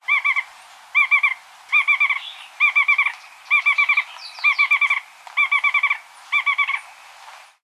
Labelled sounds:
Unicolored Tapaculo (Scytalopus unicolor)
- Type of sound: song
- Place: Cajamarca area, Cajamarca, Peru
- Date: 2008-01-11 07:00
- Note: ID certainty 100%. (Archiv. tape 528 side A track 119 seq. A)